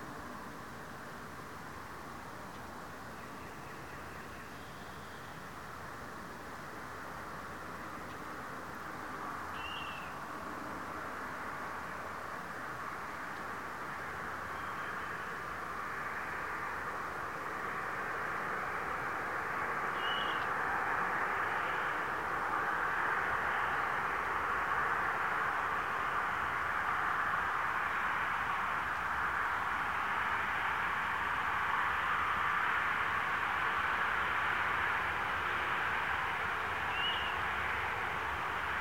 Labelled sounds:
Water Rail (Rallus aquaticus)
- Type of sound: nocturnal flight call